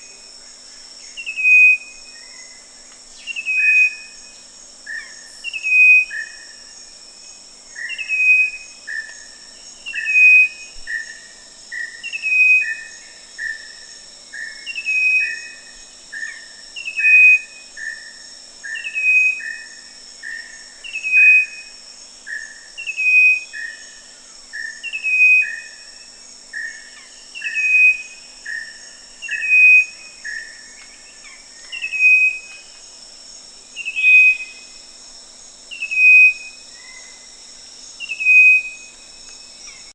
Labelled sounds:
Striped Wren-Babbler (Kenopia striata)
- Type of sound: song